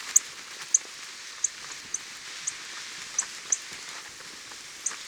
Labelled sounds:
Little Bunting (Emberiza pusilla)
- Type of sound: call
- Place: Argalant, Töv, Mongolia
- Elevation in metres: 1200
- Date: 2022-09-10 08:00